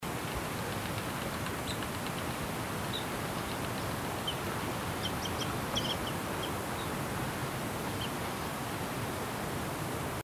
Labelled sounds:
Orange-banded Flycatcher (Nephelomyias lintoni)
- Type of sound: call
- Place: Zamora-Chinchipe: camp on Ventanilla-Christopher Parson trail, Reserva Tapichalaca, Ecuador
- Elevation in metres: 2650
- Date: 2005-09-02 11:00